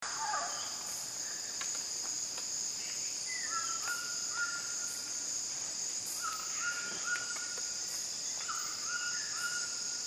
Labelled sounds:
Rusty-belted Tapaculo (Liosceles thoracicus)
- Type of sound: song
- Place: Nuevo Rocafuerte, Aguarico, Orellana, Ecuador
- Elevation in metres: 220
- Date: 2019-04-18 08:30